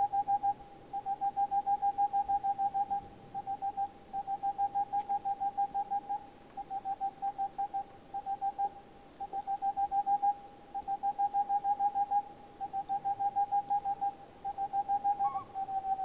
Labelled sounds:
Boreal Owl (Aegolius funereus)